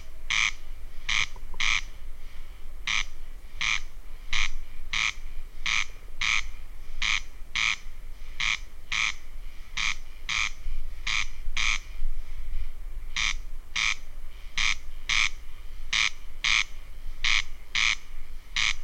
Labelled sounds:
Corn Crake (Crex crex)
- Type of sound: song